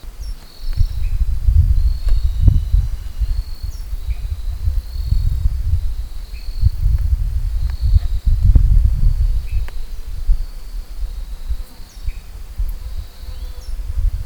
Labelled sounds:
Blue-tufted Starthroat (Heliomaster furcifer)
- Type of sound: flight call
- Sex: female
- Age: adult
- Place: Sede campestre da ADUFG, Hidrolândia, Goiás, Brazil
- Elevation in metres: 750
- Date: 2023-06-24 7:08
- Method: in the hand